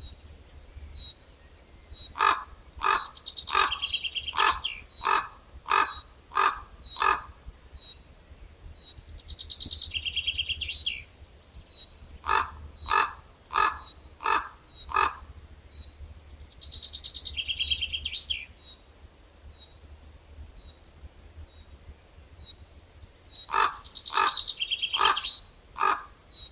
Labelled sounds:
Northern Raven (Corvus corax)
- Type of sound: call